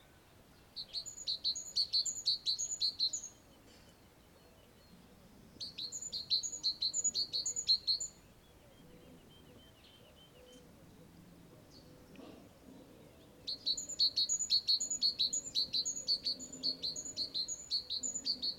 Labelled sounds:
Great Tit (Parus major)
- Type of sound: song
- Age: adult
- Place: Gmina Krzemieniewo (near Bojanice), leszczyński, Wielkopolskie, Poland
- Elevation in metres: 100
- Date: 2021-05-03 12:00
- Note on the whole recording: Small old orchard at the edge of village. Recorder Zoom H1n. No edit